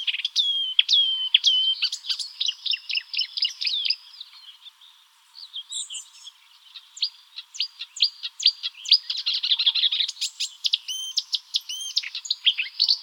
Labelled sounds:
Marsh Warbler (Acrocephalus palustris)
- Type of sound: song